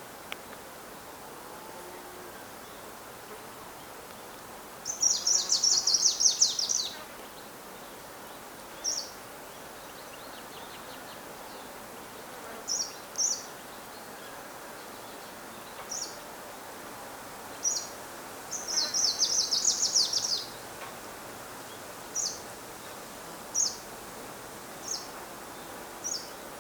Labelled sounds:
Greenish Warbler (Phylloscopus trochiloides)